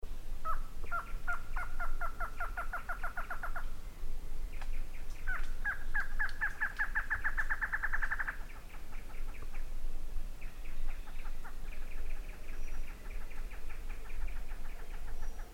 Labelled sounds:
Natterer's Slaty Antshrike (Thamnophilus stictocephalus)
- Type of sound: song
- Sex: female, male
- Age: adult
- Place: Fazenda Fartura, Santana do Araguaia, Pará, Brazil
- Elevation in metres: 190
- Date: 2022-05-28 07:33